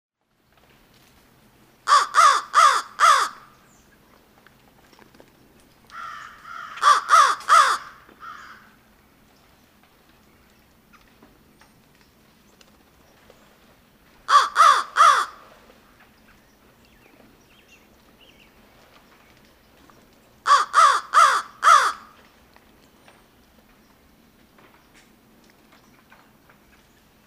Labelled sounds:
American Crow (Corvus brachyrhynchos)
- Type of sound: call
- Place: River Lakes Conservation Area near Viera, Brevard Co, Florida, United States
- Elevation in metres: 0
- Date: 2019-02-13 16:37
- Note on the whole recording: perched at close range in oak tree